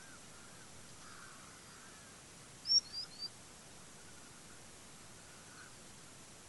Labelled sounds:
Common Sandpiper (Actitis hypoleucos)
- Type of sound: nocturnal flight call
- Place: Ballycotton, Cork, County Cork, Ireland
- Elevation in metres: 0
- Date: 2022-07-24 02:00